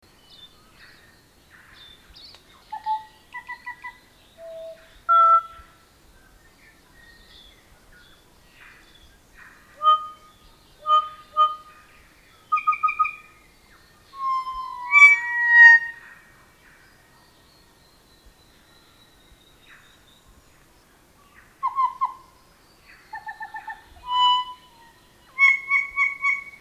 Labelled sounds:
North Island Kokako (Callaeas wilsoni)
- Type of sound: call, duet, song
- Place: Mapara Forest Reserve, New Zealand
- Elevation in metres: 300
- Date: 2010-01-01 07:00